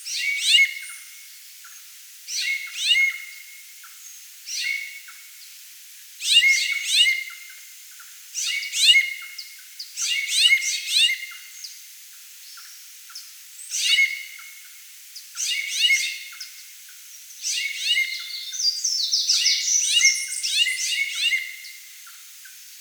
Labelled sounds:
White-throated Thrush (Turdus assimilis)
- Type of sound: call
- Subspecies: lygrus
- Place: Reserva de la Chara Pinta (Tufted Jay Preserve), Sinaloa, Mexico
- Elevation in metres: 2200
- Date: 2020-07-10 20:30